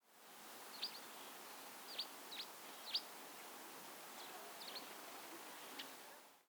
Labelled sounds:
Eurasian Tree Sparrow (Passer montanus)
- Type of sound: call
- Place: Gemeinde Schnifis (near Schnifis), Feldkirch, Vorarlberg, Austria
- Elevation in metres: 650
- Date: 2021-12-12 10:40